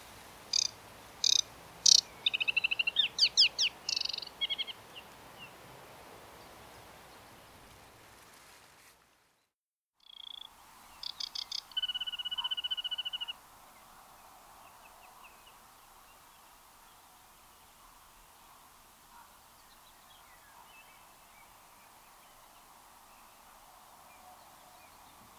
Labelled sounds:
Aquatic Warbler (Acrocephalus paludicola)
- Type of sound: song